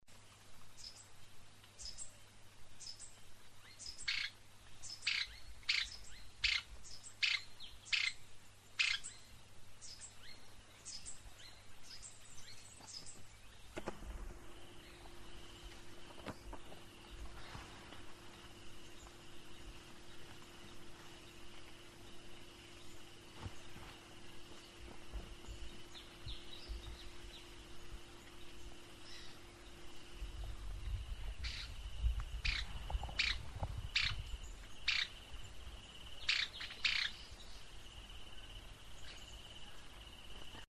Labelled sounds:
Lulu's Tody-Flycatcher (Poecilotriccus luluae)
- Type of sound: call, song
- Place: ECOAN Lodge, Abra Patricia, San Martin, Peru
- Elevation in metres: 2100
- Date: 2006-05-31 09:00